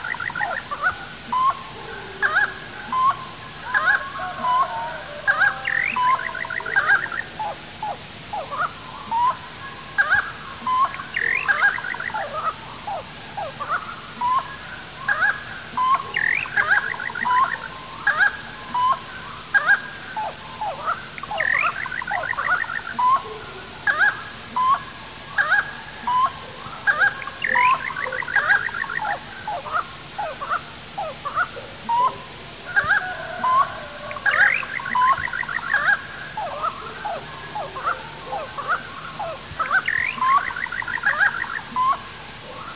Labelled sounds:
Grey-cowled Wood Rail (Aramides cajaneus)
- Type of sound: duet